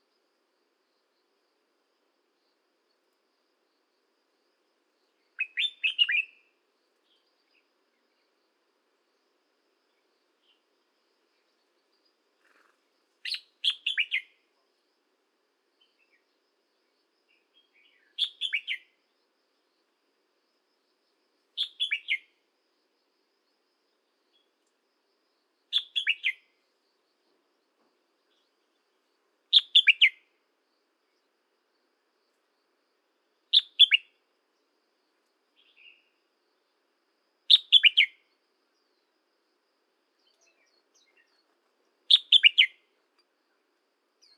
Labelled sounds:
Red-whiskered Bulbul (Pycnonotus jocosus)
- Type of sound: song